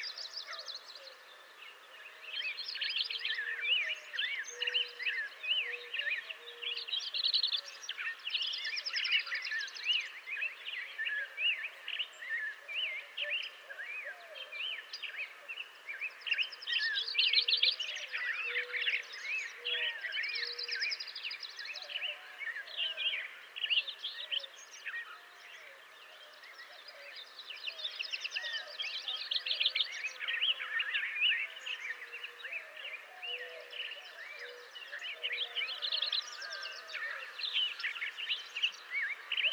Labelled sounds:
Lincoln's Sparrow (Melospiza lincolnii)